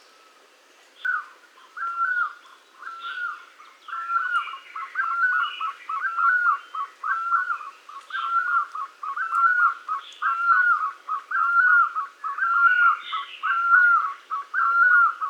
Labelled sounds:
Great Barbet (Psilopogon virens)
- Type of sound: duet
- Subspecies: virens
- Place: Pak Sha O, Sai Kung District, New Territories, Hong Kong, China
- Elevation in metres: 70
- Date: 2020-03-30 17:30
- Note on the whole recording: Evergreen broadleaf secondary forest. Normalised, 8dB NR, 12dB HP 500Hz